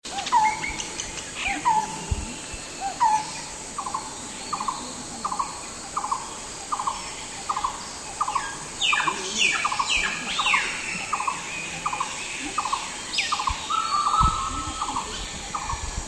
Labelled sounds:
Lineated Barbet (Psilopogon lineatus)
- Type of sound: call
- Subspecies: hodgsoni
- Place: Nameri Eco Camp Road, Potasali, Assam, India
- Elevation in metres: 90
- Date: 2013-04-11 08:30